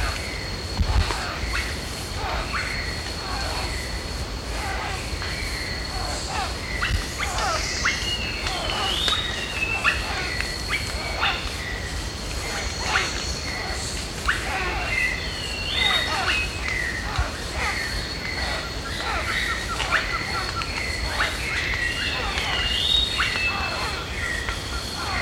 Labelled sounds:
Russet-backed Oropendola (Psarocolius angustifrons)
- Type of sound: call